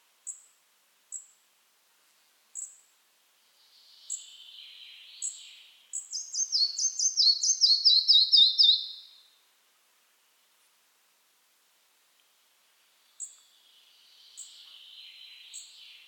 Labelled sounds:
Red-breasted Flycatcher (Ficedula parva)
- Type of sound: song